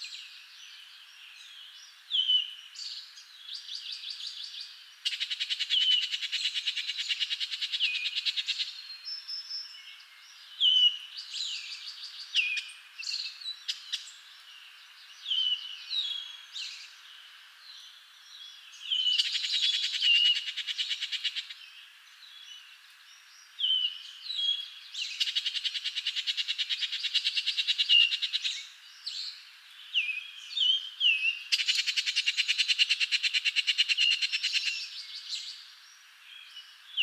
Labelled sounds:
Black-backed Oriole (Icterus abeillei)
- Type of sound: call